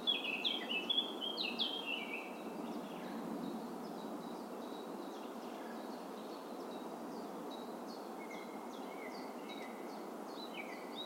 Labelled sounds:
Eurasian Blackcap (Sylvia atricapilla)
- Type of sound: song